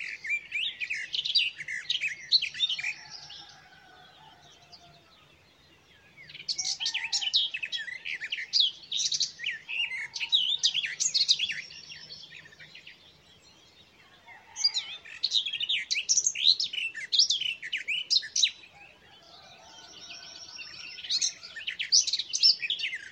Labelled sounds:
Garden Warbler (Sylvia borin)
- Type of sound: song